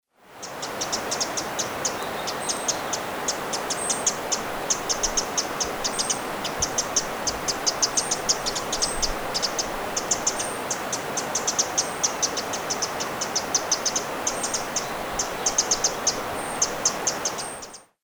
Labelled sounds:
Eurasian Wren (Troglodytes troglodytes)
- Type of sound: call
- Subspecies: taivanus
- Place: Yushan National Park, Taiwan
- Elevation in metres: 3500
- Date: 2010-06-30 09:10